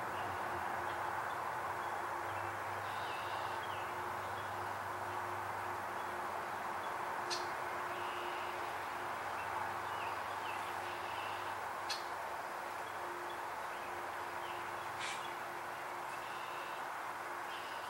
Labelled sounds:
Red-winged Blackbird (Agelaius phoeniceus)